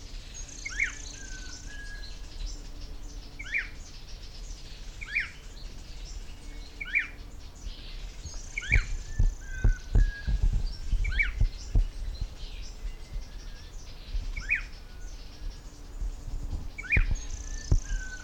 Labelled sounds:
Grey-breasted Wood Wren (Henicorhina leucophrys)